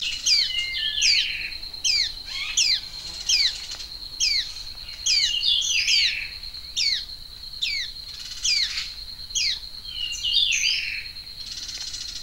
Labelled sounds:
Stripe-breasted Spinetail (Synallaxis cinnamomea)
- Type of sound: call
- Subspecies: striatipectus
- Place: Hacienda San Fernando, Caripe., Monagas, Venezuela
- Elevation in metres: 1100
- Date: 2003-08-02 07:30
- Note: ID certainty 100%. (Archiv. tape 175 side A track 18 seq. A)